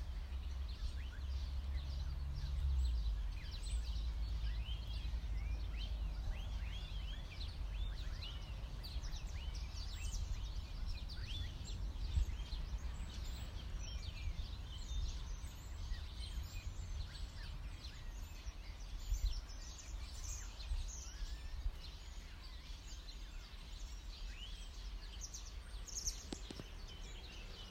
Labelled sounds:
Common Starling (Sturnus vulgaris)
- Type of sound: song